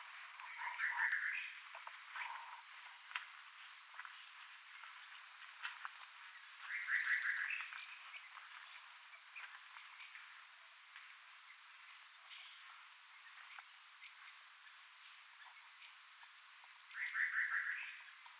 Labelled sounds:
Streak-breasted Scimitar Babbler (Pomatorhinus ruficollis)
- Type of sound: call
- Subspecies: nigrostellatus
- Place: Jianfengling, Hainan, China
- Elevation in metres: 1000
- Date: 2018-12-07 10:00
- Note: ID not 100% sure. At 0:06 simultaneously to the call of this species an interesting high-pitched trill of another bird, which is not identified